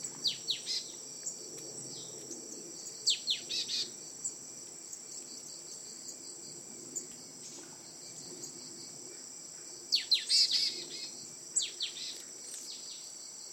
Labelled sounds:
Marsh Tit (Poecile palustris)
- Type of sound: call
- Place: Gunsan, Jeollabuk-do, South Korea
- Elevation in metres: 20
- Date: 2020-09-17 14:56